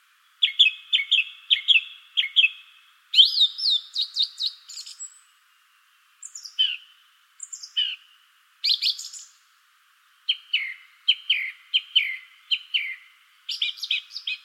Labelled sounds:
Song Thrush (Turdus philomelos)
- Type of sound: song